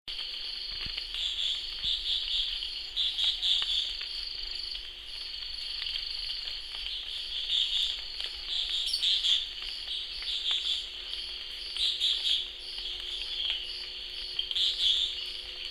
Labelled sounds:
Round-tailed Manakin (Ceratopipra chloromeros)
- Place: Peru Amazonia Lodge, Alto Madre de Dios, Peru
- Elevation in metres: 550
- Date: 2011-11-06 08:00